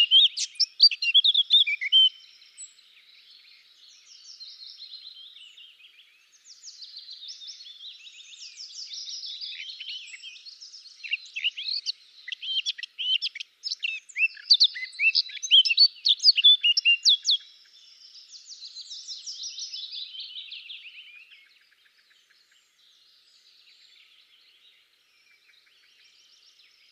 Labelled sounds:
Eurasian Blackcap (Sylvia atricapilla)
- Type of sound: song